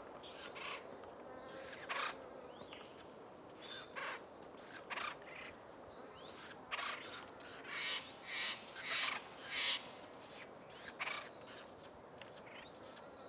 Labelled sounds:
Acorn Woodpecker (Melanerpes formicivorus)